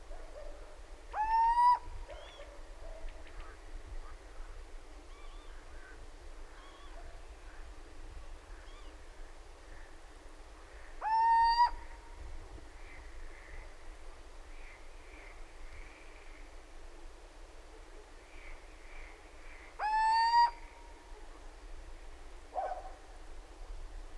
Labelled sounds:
Little Owl (Athene noctua)
- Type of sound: song